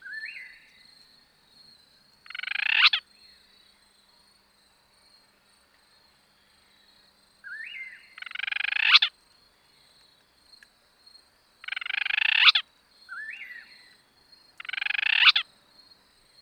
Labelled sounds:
White-throated Flycatcher (Empidonax albigularis)
- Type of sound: song